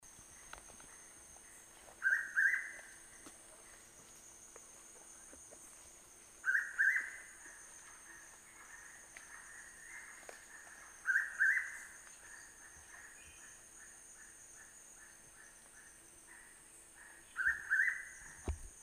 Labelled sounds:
Hooded Pitta (Pitta sordida)
- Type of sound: song
- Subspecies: novaeguineae
- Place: Elevala River, Western Province, Papua New Guinea
- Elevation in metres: 150
- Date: 2009-07-15 10:00